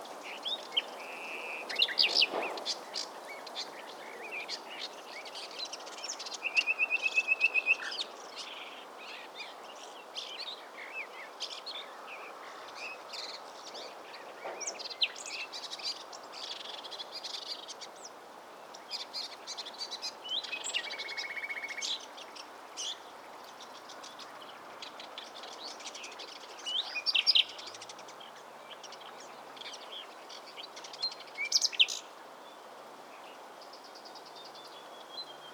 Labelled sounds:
Common Nightingale (Luscinia megarhynchos)
- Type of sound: song